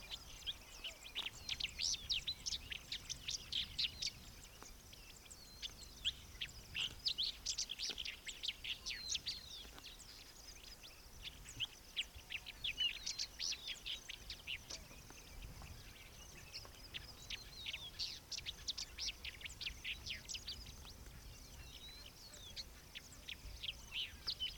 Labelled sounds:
White-tailed Lark (Mirafra albicauda)
- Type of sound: song
- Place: Queen Elizabeth National Park, Kasese, Western Region, Uganda
- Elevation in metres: 950
- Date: 2014-09-04 08:50